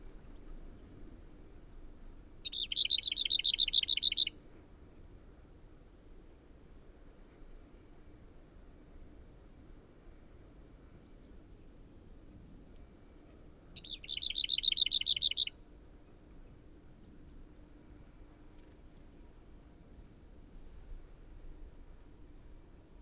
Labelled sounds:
Lesser Whitethroat (Curruca curruca)
- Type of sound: song
- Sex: male
- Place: Ryedale District (near Helperthorpe), North Yorkshire, England, United Kingdom
- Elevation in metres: 80
- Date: 2014-04-14 06:23